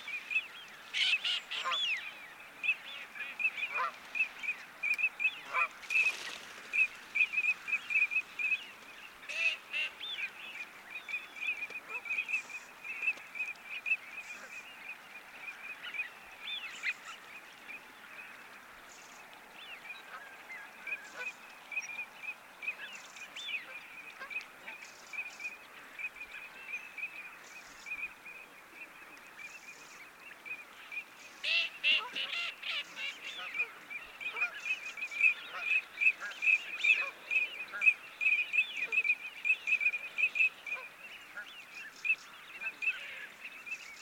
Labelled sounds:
Eurasian Teal (Anas crecca)
- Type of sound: call